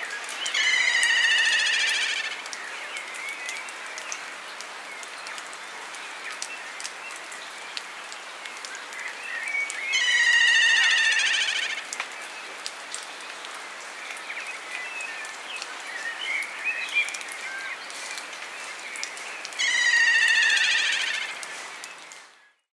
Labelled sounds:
Kea (Nestor notabilis)
- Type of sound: call